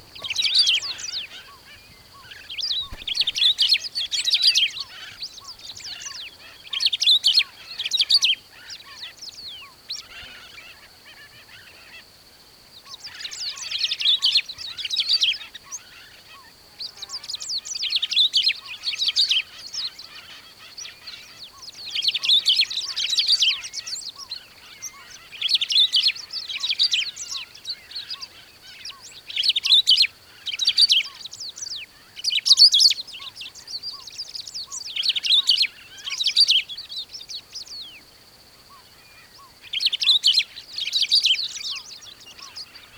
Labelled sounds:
Black-throated Saltator (Saltatricula atricollis)
- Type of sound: song
- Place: Aquidauana, MS. Road to Barra Mansa, Brazil
- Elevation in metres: 120
- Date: 2023-11-25 06:30